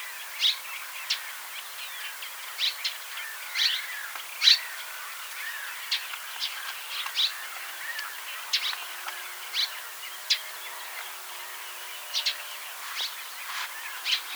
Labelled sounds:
Red-rumped Swallow (Cecropis daurica)
- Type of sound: flight call, song
- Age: adult
- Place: El Hondo, Spain
- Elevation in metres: 0
- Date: 2023-04-17 12:00
- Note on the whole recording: Birds flying back and forth in front of us, placed in 5 mtr high birdtower